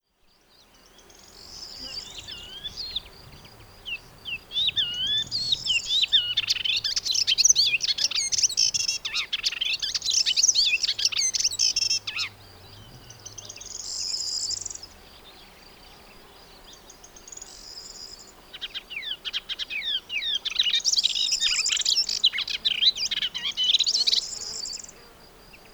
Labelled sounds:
Melodious Warbler (Hippolais polyglotta)
- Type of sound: song
- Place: Ain Draham, Jendouba, Tunisia
- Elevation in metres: 190
- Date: 2015-05-14 11:00